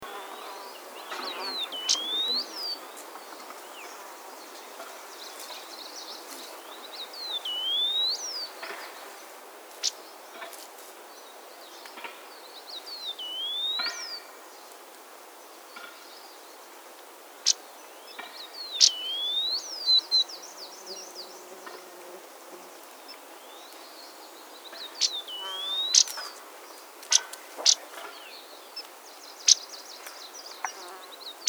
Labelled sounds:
Grey-hooded Parrotbill (Sinosuthora zappeyi)
- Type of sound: call
- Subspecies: zappeyi
- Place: Omei Shan, near Waneiyam Monastery, China
- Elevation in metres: 2950
- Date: 2013-05-21 10:00
- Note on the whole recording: Calling throughout the track, loudest in the center. Only a few m from me in bamboo scrub